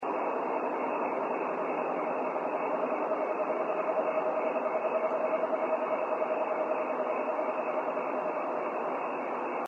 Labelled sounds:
Yungas Screech Owl (Megascops hoyi)
- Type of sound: song
- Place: Alarachi, Tarija, Bolivia
- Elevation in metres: 1300
- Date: 2004-01-09 19:47